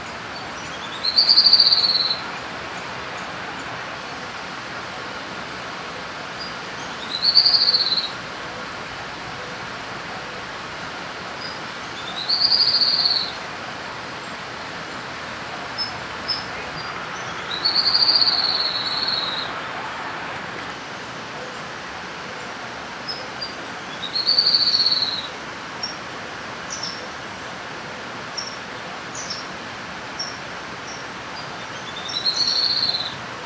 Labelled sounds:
Grey Elaenia (Myiopagis caniceps)
- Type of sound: song
- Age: adult
- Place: Setor Samambaia, mata seca, perto da UFG-Agronomia, Goiânia-Goiás, Brazil
- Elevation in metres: 750
- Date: 2020-03-03 10:38